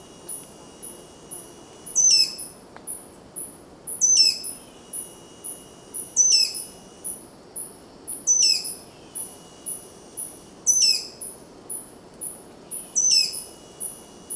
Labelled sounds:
Cundinamarca Antpitta (Grallaria kaestneri)
- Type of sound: alarm call